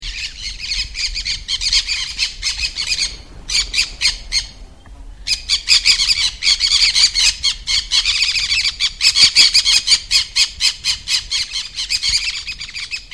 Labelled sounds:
Green-cheeked Parakeet (Pyrrhura molinae)
- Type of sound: call
- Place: Bolivia Old rd Cochabamba - V. Tunari, Camp 1; Carrasco NP, Cochabamba 2500 -, Bolivia
- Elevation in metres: 3400
- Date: 1996-06-26 11:23